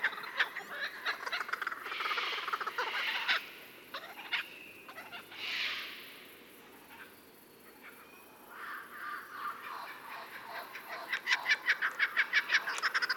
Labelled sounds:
Laughing Kookaburra (Dacelo novaeguineae)
- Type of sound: call